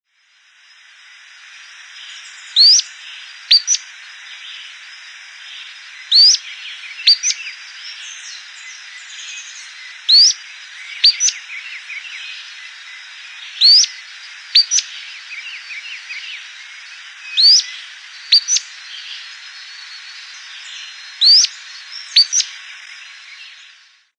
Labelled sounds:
Grey-bellied Spinetail (Synallaxis cinerascens)
- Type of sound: song
- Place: San Pedro, Misiones, Argentina
- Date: 2004-11-25